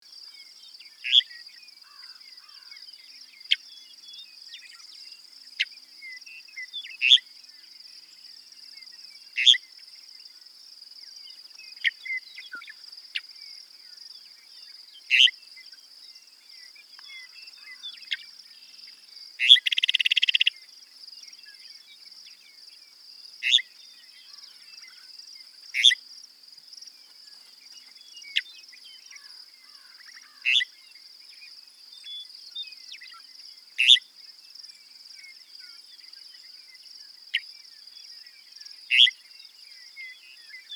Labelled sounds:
Western Meadowlark (Sturnella neglecta)
- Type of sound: call
- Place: Oak Draw Rd, Custer State Park, South Dakota, United States
- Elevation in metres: 1200
- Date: 2015-06-24 06:30